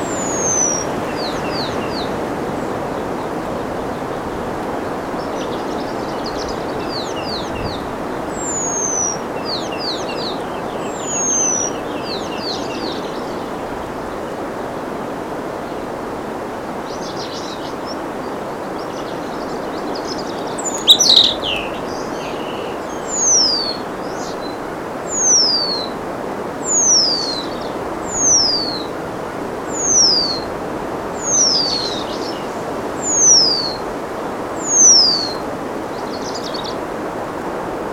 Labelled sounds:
Chinese Penduline Tit (Remiz consobrinus)
- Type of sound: song